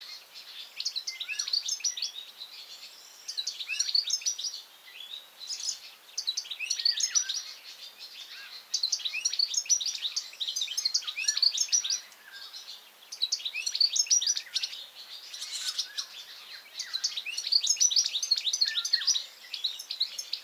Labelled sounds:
European Goldfinch (Carduelis carduelis)
- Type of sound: song
- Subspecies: parva
- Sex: male
- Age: adult
- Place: Valle del Guadiato (near Villaviciosa de Córdoba), Córdoba, Andalucía, Spain
- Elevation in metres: 320
- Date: 2022-05-26
- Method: in the hand